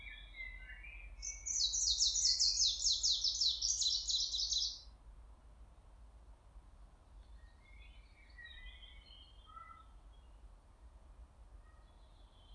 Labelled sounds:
Greenish Warbler (Phylloscopus trochiloides)
- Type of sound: song
- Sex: male
- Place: Uppsala, Uppsala, Uppsala län, Sweden
- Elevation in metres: 30
- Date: 2021-05-28 17:00